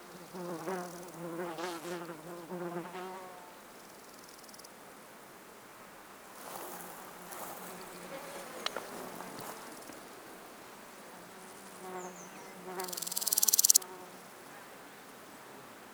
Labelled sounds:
Chorthippus apicalis
- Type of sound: calling song